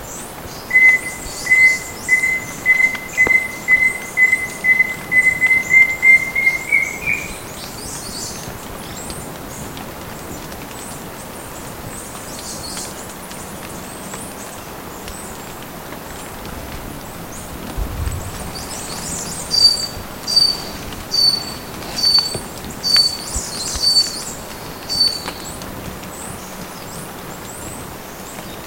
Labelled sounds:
Chestnut-naped Antpitta (Grallaria nuchalis)
- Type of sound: call, song
- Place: Cajamarca, Tolima, Colombia
- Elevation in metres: 3200
- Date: 2013-03-20 13:00
- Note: OHM303